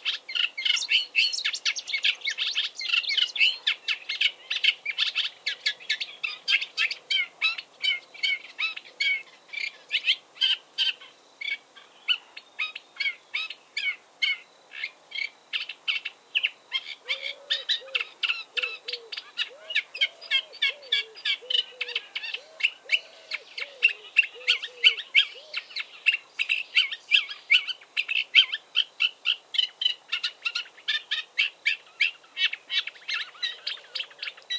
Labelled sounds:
Eurasian Reed Warbler (Acrocephalus scirpaceus)
- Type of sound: song